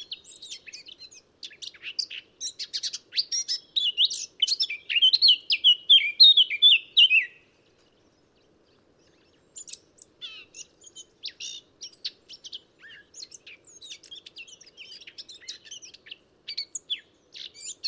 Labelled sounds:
Eurasian Blackcap (Sylvia atricapilla)
- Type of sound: song